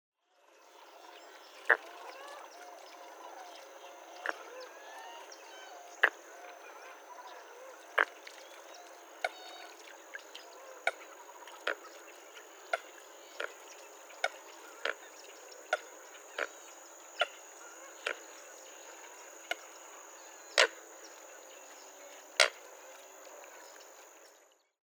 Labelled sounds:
American Coot (Fulica americana)
- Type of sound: call
- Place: Viera Wetlands, Florida, United States
- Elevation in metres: 10
- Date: 2013-12-01 09:14